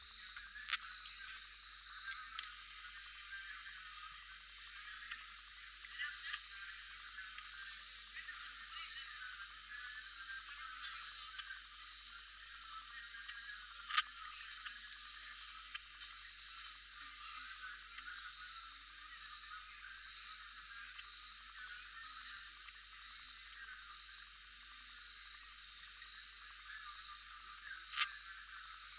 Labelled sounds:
Epiros Bright Bush-cricket (Poecilimon gracilioides)
- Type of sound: calling song
- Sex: male
- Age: adult
- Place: Arta, Mt. Tsoumerka above Vourgareli, Grat (21° 9' E, 39° 24' N), elev. 1850 m, coll. K.-G. Heller, M. Heller, M. Volleth, location: loc_HEL03025, Greece
- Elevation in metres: 1850
- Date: 2003-08-08 22:00
- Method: studio recording
- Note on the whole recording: original filename: POGC0302.wav, in großem Droso-Plastikröhrchen